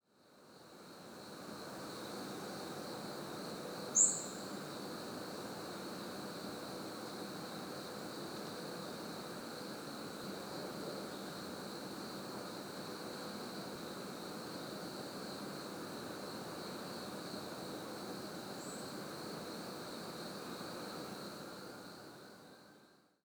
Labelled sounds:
Japanese Thrush (Turdus cardis)
- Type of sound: call, nocturnal flight call
- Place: Tianlin Community, Shanghai, China
- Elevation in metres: 10
- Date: 2022-10-06 05:39
- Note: unattended recording, urban habitat .wav version of XC754088, originally a mystery recording, most likely Turdus cardis based on the pattern and pitch (see e.g. XC759061)